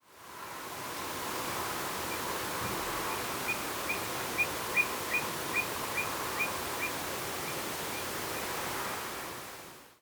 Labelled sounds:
Pied Avocet (Recurvirostra avosetta)
- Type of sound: nocturnal flight call
- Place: Santa Maria, Mato Santo Espírito(near Tavira), Tavira, Faro, Portugal
- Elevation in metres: 30
- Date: 2020-04-07 00:05